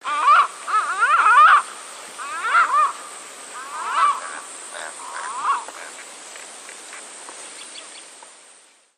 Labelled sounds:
Grey-headed Fish Eagle (Haliaeetus ichthyaetus)
- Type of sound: call
- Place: Kaziranga National Park, Assam, India
- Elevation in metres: 90
- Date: 2010-12-18 09:00